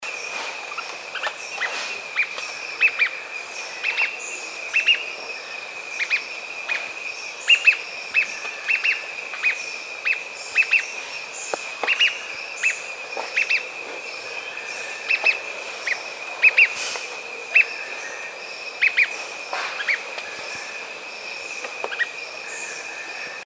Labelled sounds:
White-throated Barbtail (Premnoplex tatei)
- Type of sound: song
- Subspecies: tatei
- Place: Cerro Negro, Caripe, Monagas, Venezuela
- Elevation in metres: 1500
- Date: 2008-03-02 07:24